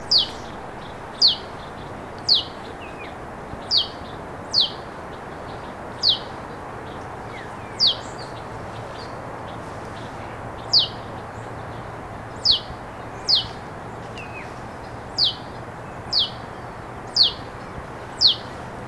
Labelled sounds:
Hutton's Vireo (Vireo huttoni)
- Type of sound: alarm call
- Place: Hahamongna Park, Pasadena, Los Angeles County, California, United States
- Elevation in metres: 320
- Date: 2012-12-01 08:07
- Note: Recorded at a range of only about 4 meters